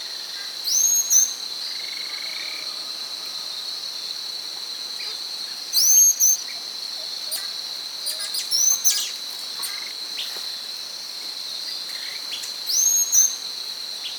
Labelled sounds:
Buff-throated Purpletuft (Iodopleura pipra)
- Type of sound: song
- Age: adult
- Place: Serro, Serro, Minas Gerais, Brazil
- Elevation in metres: 800
- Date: 2018-06-17 09:34